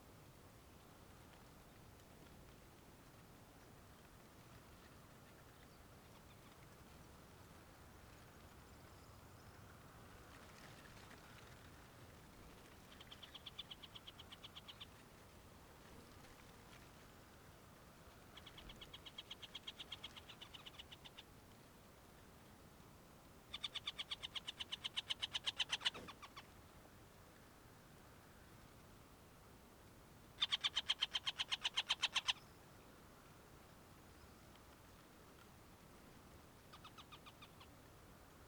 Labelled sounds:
Montagu's Harrier (Circus pygargus)